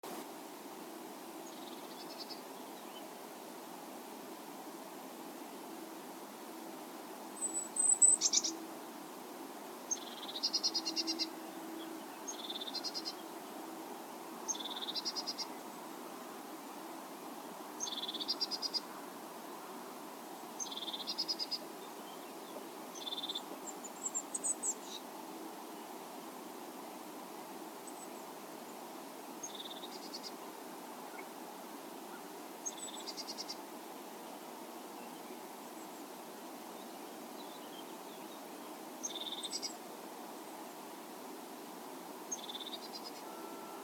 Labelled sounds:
Eurasian Blue Tit (Cyanistes caeruleus)
- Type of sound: alarm call, song
- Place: Augsburg, Siebenbrunn, wagu.wis, Germany
- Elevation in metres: 500
- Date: 2017-04-22 09:00